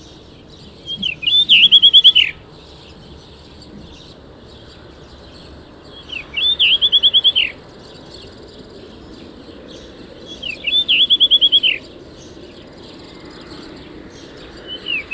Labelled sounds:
Blue Rock Thrush (Monticola solitarius)
- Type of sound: song
- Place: Roselle, Grosseto, Italy
- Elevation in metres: 50
- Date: 2008-04-23 06:00